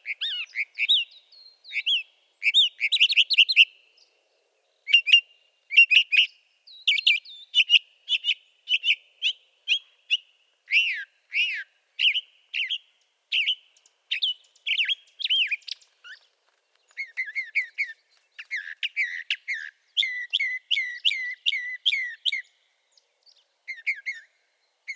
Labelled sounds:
Northern Mockingbird (Mimus polyglottos)
- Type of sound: song